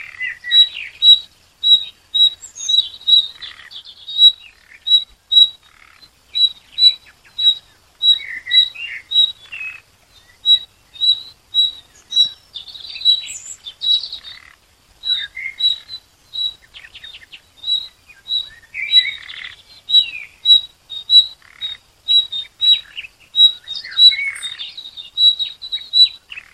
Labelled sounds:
Common Nightingale (Luscinia megarhynchos)
- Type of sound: call